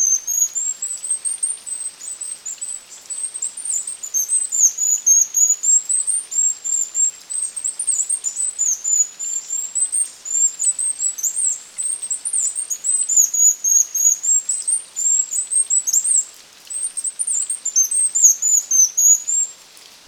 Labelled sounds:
Olive Finch (Arremon castaneiceps)
- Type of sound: song